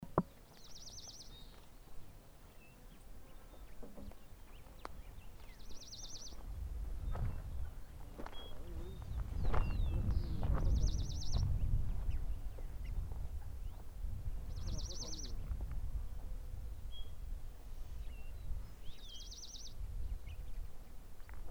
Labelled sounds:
Band-tailed Seedeater (Catamenia analis)
- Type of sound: song
- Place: Rio Seco, Yavi, Jujuy, Argentina
- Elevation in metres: 3500
- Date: 2012-02-14 13:54